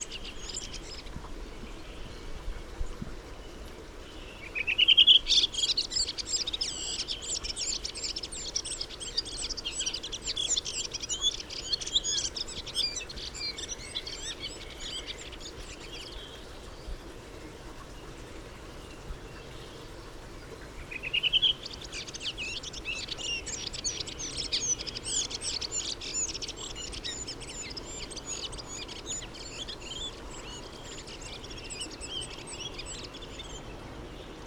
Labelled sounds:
Redwing (Turdus iliacus)
- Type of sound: song
- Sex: male
- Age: adult
- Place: Nittedal Municipality, Akershus, Norway
- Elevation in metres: 170
- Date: 2020-04-25 21:12
- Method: in the hand